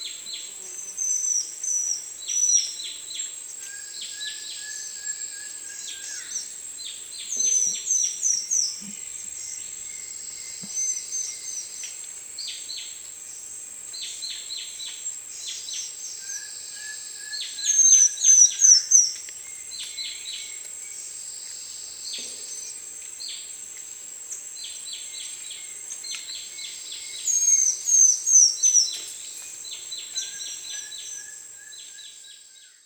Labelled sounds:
White-eyed Stipplethroat (Epinecrophylla leucophthalma)
- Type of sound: song